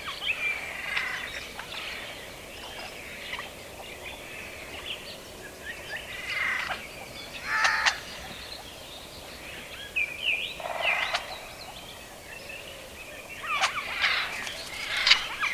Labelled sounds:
Eurasian Jay (Garrulus glandarius)
- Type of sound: song